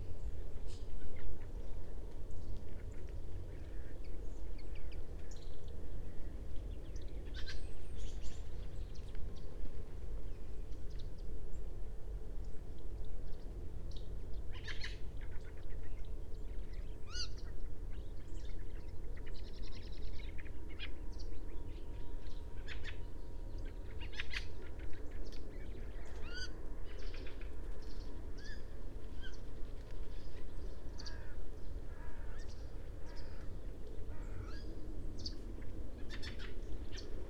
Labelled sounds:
Fieldfare (Turdus pilaris)